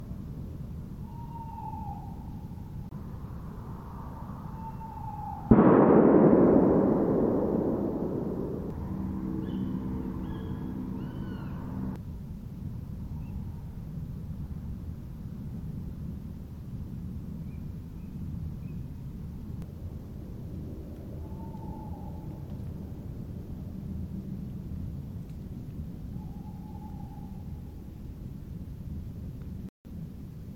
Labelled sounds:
Tawny Owl (Strix aluco)
- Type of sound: call, song
- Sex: female, male
- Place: Region Hannover (near Uetze), Niedersachsen, Germany
- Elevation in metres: 50
- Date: 2021-02-23 01:30
- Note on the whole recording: A gun shot interrupts the second call. Recording during the whole night, put together for this upload